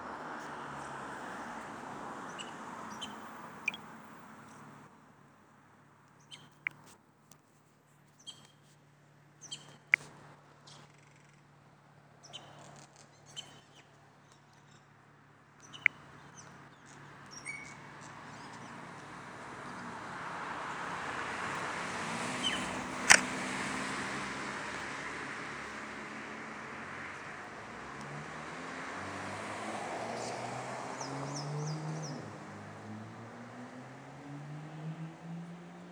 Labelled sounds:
Australasian Figbird (Sphecotheres vieilloti)
- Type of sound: song